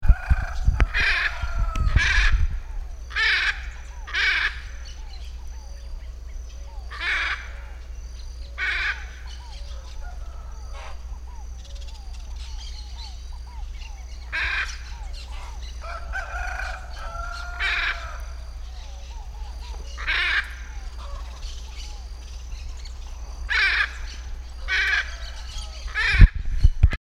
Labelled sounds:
Hyacinth Macaw (Anodorhynchus hyacinthinus)
- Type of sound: call
- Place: Iporá, State of Goiás, Brazil
- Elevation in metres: 600
- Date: 2013-06-29 09:13
- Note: The specimens were recorded at "Fazenda Macaco". This record is part of the data for Mateus França de Souza's master dissertation, UEG-RENAC